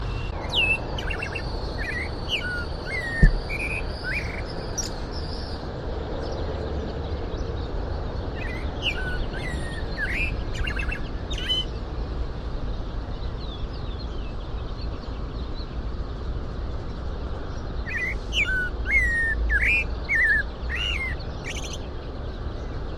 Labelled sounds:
Rufous-backed Thrush (Turdus rufopalliatus)
- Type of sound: song
- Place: Colima, Colima, Colima, Mexico
- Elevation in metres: 600
- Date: 2016-05-17 06:30
- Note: wildtronics mono amplifyed tascam DR 05 on the parking of the complejo administrativo de colima